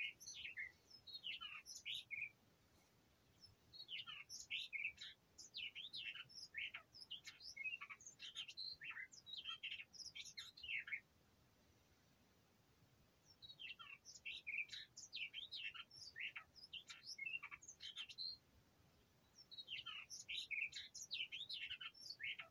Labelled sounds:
Blue Rock Thrush (Monticola solitarius)
- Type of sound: song